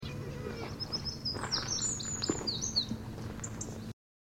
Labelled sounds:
Eurasian Wren (Troglodytes troglodytes)
- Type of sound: song
- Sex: male
- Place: Versailleux, Ain, Auvergne-Rhône-Alpes, France
- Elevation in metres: 280
- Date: 2018-11-03 18:00
- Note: Ébauche d'un chant